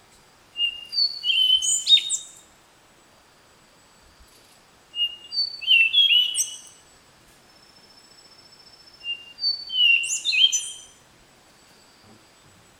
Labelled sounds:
Rufous-brown Solitaire (Cichlopsis leucogenys)
- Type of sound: song